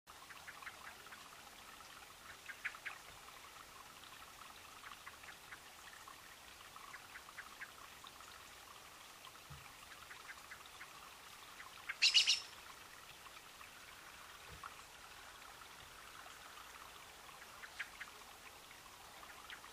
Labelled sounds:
Common Blackbird (Turdus merula)
- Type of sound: call, flight call
- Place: arroyo algarbe, hinojos, huelva, andalucía, Spain
- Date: 2015-12-10